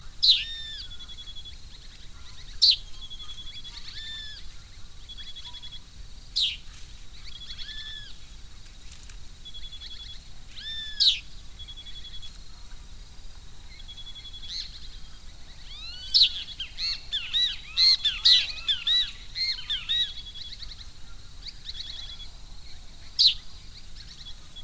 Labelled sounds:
Southern Yellowthroat (Geothlypis velata)